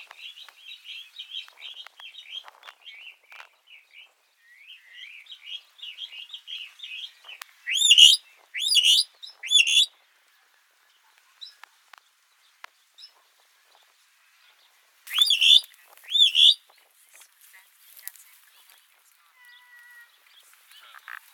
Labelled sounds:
Plumbeous Rail (Pardirallus sanguinolentus)
- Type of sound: call